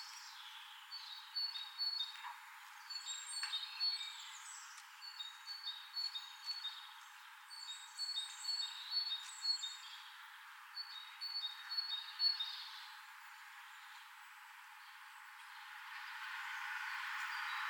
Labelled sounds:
Great Tit (Parus major)
- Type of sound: call